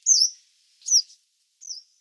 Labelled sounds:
Yellow-browed Warbler (Phylloscopus inornatus)
- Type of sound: flight call
- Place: Straumsbukta SNI, Norway
- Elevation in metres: 10
- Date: 2015-09-17 09:00
- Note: Flight Call when released after beeing ringed/banded Zoom H6 Telinga Pro-X stereo